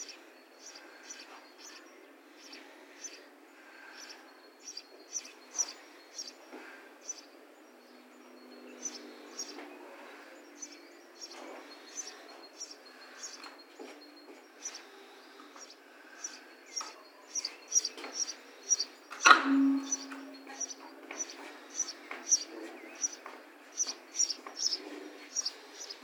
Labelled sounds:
House Sparrow (Passer domesticus)